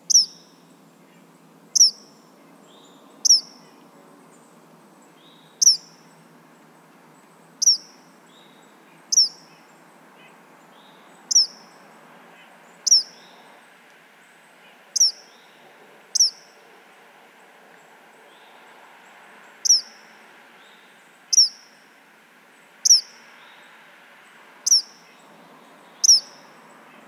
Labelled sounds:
Eastern Kingbird (Tyrannus tyrannus)
- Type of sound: call